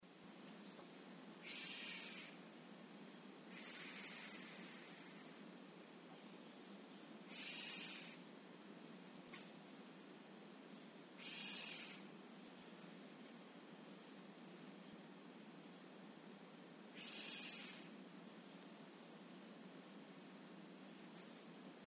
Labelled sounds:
White-crowned Forktail (Enicurus leschenaulti)
- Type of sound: call
- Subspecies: indicus
- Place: Yay Aye Forest Reserve, near Kalau, Myanmar
- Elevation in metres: 1400
- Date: 2014-12-09 15:20
- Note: Same bird as XC208871